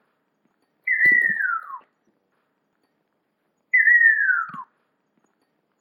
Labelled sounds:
Great Eared Nightjar (Lyncornis macrotis)
- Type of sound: call
- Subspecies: macrotis
- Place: Luzon; Subic Bay, Philippines
- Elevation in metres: 0
- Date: 2018-01-08 05:30